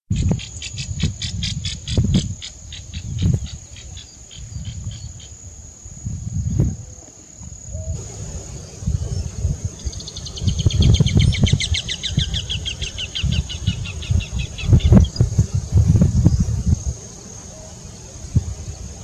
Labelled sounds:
Amazon Kingfisher (Chloroceryle amazona)
- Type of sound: flight call, song
- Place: Nueve Hespérides-Departamento de Salto, Uruguay
- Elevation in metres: 20
- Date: 2017-10-01 17:30